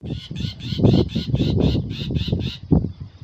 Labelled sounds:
Spotted Palm Thrush (Cichladusa guttata)
- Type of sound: call
- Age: adult
- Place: Mandegee farm, oloitoktok, Kenya
- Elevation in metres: 1500
- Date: 2020-11-11 18:39